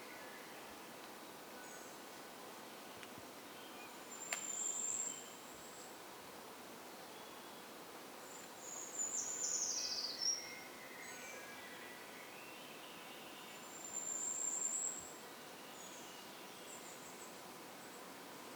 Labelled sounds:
Eurasian Treecreeper (Certhia familiaris)
- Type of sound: song